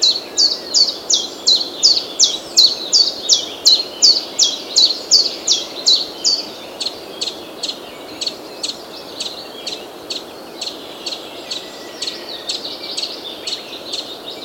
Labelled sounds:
Common Chiffchaff (Phylloscopus collybita)
- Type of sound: song